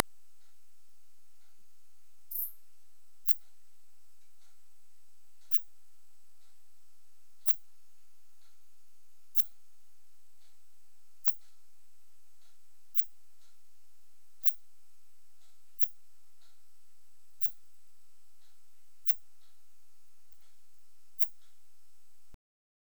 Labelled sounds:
Sickle-bearing Bush-cricket (Phaneroptera falcata)
- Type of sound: ? calling song
- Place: Sachsen-Anhalt, Gegensteine bei Ballenstedt (51°44'N, 11°13'E), 19 vi 2018, coll. K.-G. Heller, location:, Germany
- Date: 2018-07-16 03:15